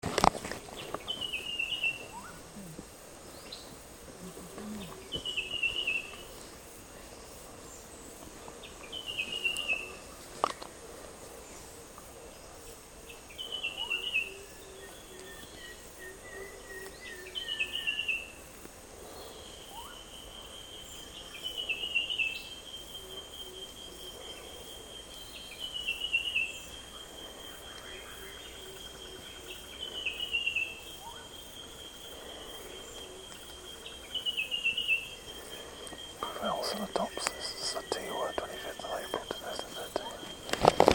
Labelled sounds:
Puvel's Illadopsis (Illadopsis puveli)
- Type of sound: song
- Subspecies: puveli
- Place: Atewa, Eastern, Ghana
- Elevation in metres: 190
- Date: 2013-04-25 07:00
- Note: Sounds very different to the birds at Kaniyo Pabide in Uganda, singing from bushes at forest edge and unusually obliging, we had great views of it at eye-level perched on a branch